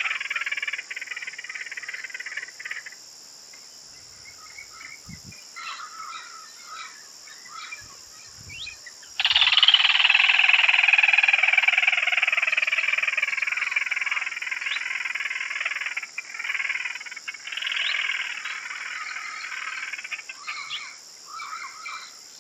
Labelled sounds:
Grey-breasted Crake (Laterallus exilis)
- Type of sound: song